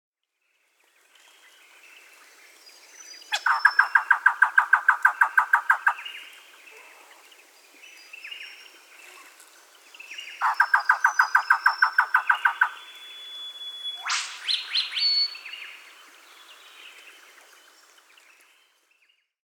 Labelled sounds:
White-eared Honeyeater (Nesoptilotis leucotis)
- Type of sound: song
- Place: Dunn's Swamp, Wollemi National Park, New South Wales, Australia
- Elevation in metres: 650
- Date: 2020-06-30 07:30